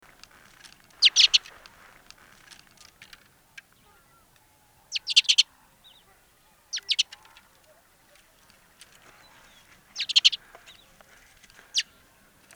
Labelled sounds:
Shelley's Sparrow (Passer shelleyi)
- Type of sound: call
- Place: Soda Plain, Ethiopia
- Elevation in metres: 1500
- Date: 2015-01-06 07:40
- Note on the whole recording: calls from three birds (one of which was the female from XC269117), perched on top of a short tree in open, grazed savanna